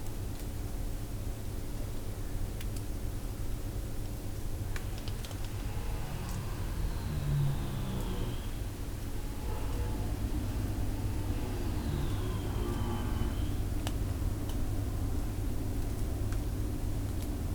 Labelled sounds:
Tawny Owl (Strix aluco)
- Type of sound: call